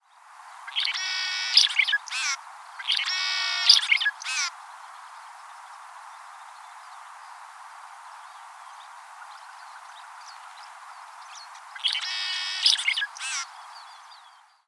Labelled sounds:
Mourning Sierra Finch (Rhopospina fruticeti)
- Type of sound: song
- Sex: male
- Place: Farellones, Region Metropolitana, Chile
- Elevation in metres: 2500
- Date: 2018-12-02 19:30